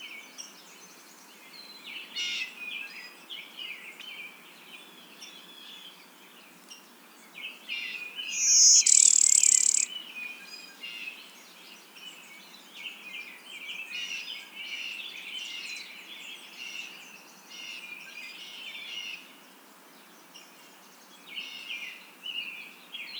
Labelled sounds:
Blue-winged Warbler (Vermivora cyanoptera)
- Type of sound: song